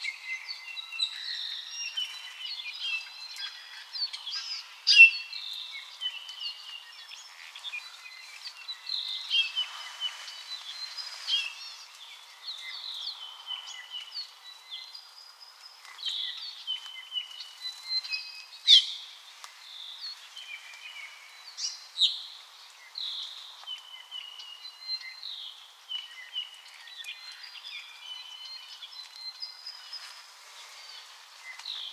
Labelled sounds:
Apapane (Himatione sanguinea)
- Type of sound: call